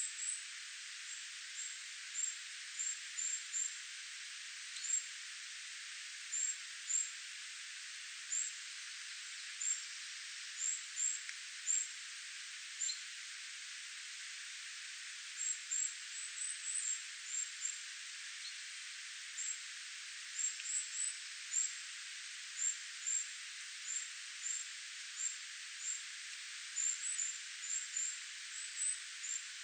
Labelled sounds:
Goldcrest (Regulus regulus)
- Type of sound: call